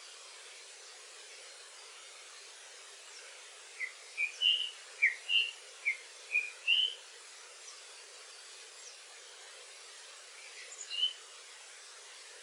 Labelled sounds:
Song Thrush (Turdus philomelos)
- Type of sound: song